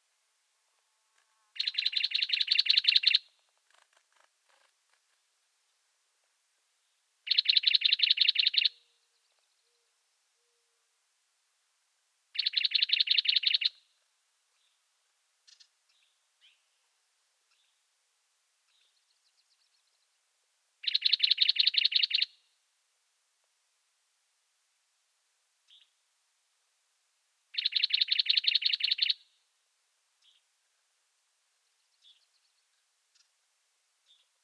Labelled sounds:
Juniper Titmouse (Baeolophus ridgwayi)